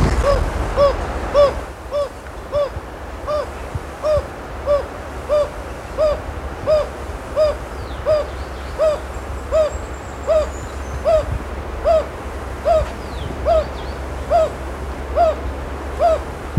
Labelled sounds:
Jocotoco Antpitta (Grallaria ridgelyi)
- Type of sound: song